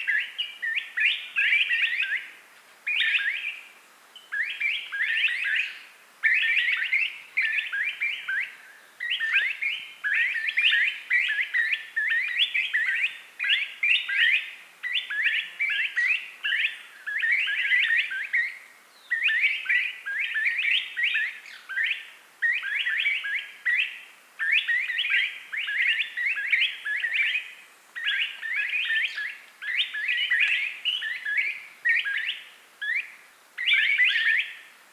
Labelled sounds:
Blue-backed Manakin (Chiroxiphia pareola)
- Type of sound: chorus